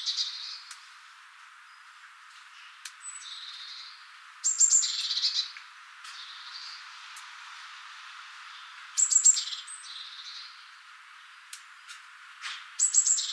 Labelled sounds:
Eurasian Blue Tit (Cyanistes caeruleus)
- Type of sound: 'alarm angry'